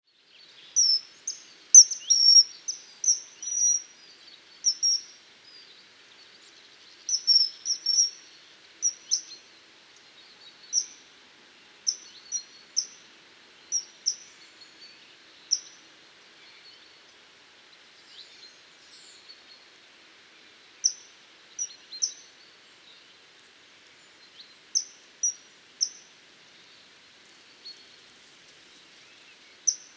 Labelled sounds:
Common Kingfisher (Alcedo atthis)
- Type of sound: song
- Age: adult
- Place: Västra Götalands län, Sweden
- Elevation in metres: 90
- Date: 2019-04-16 08:39